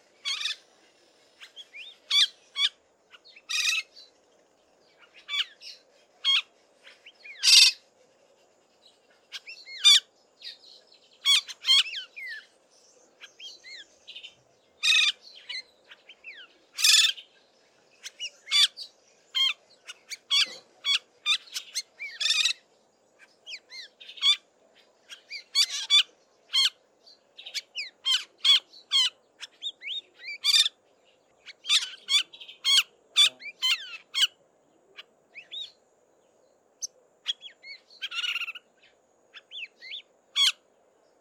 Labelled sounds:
Fork-tailed Drongo (Dicrurus adsimilis)
- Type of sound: song